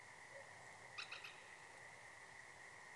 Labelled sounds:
Common Moorhen (Gallinula chloropus)
- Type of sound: nocturnal flight call
- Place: Gmina Jeziorzany (near Blizocin), Lubartów County, Lublin Voivodeship, Poland
- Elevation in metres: 130
- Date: 2022-04-24 21:50